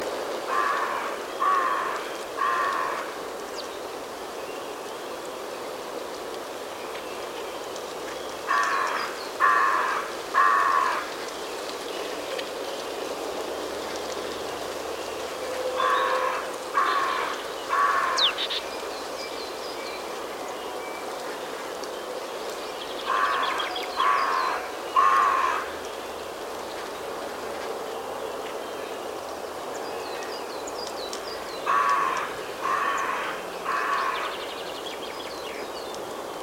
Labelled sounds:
Carrion Crow (Corvus corone)
- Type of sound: call
- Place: Sarrance, Pyrénées-Atlantiques, Nouvelle-Aquitaine, France
- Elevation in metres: 850
- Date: 2019-03-21 10:00